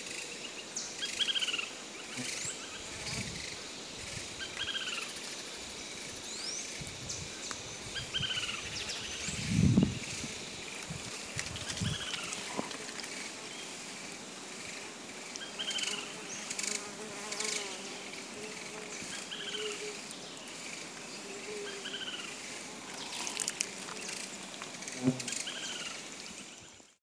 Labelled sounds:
Dark-breasted Spinetail (Synallaxis albigularis)
- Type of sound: song